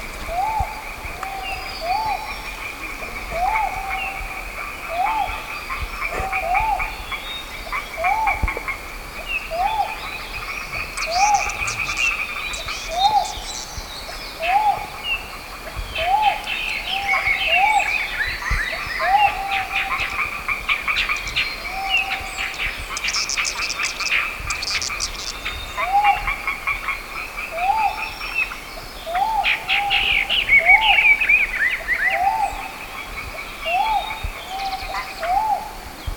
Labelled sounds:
Sultan's Cuckoo-Dove (Macropygia doreya)
- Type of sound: call
- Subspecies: albicapilla
- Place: North Taliabu, Kepulauan Sula, North Maluku, Indonesia
- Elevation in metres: 1300
- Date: 2013-12-12 14:00